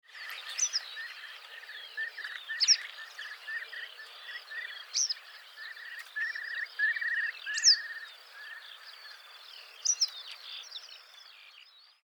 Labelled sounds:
Western Yellow Wagtail (Motacilla flava)
- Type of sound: call
- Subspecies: thunbergi
- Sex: male
- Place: Gmina Wiśniewo (near Kowalewo), Mława County, Masovian Voivodeship, Poland
- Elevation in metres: 110
- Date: 2015-06-02 08:30